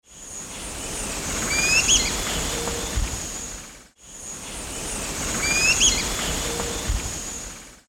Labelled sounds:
Yellow-crowned Tyrannulet (Tyrannulus elatus)
- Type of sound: song
- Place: Esmeraldas: Playa de Oro, village and vicinity, Río Santiago, Ecuador
- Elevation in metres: 70